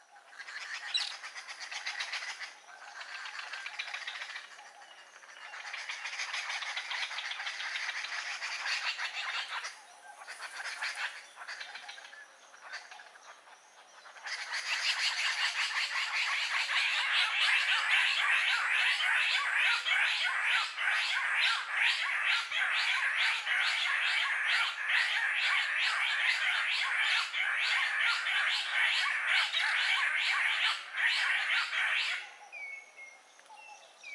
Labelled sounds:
Brown Babbler (Turdoides plebejus)
- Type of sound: call
- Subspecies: platycirca
- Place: Forêt de Sangako, Toubacouta, Senegal
- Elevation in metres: 20
- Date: 2019-12-25 09:30